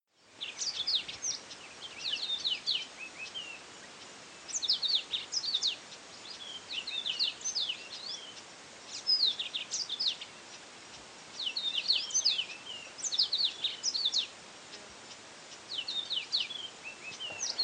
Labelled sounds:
Yellow-fronted Canary (Crithagra mozambica)
- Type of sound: call, song
- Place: Tramore Estate, Banket, Mashonaland West Province, Zimbabwe
- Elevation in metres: 1300
- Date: 1993-01-06 07:00
- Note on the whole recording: One or possibly two birds singing and calling from a thicket in Miombo woodland. Song phrases are heard until just before 0:39, after which the recording ends with a series of about eight short calls. Juvenile and brief adult Southern Masked Weaver contact calls can be heard in the background. Original recording analogue; converted to digital. Recording modified slightly, using high pass and low pass filtering, as well as slight amplification